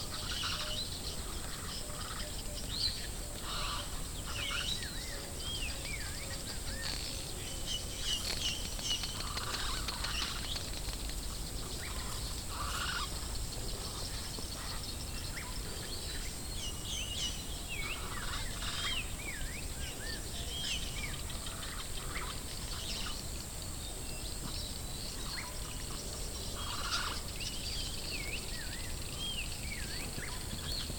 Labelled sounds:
Long-tailed Glossy Starling (Lamprotornis caudatus)